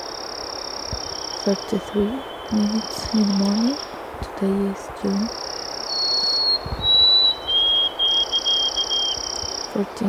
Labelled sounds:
White-throated Sparrow (Zonotrichia albicollis)
- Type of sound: song